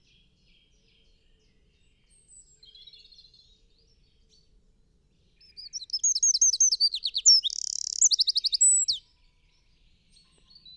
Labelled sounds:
Eurasian Wren (Troglodytes troglodytes)
- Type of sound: song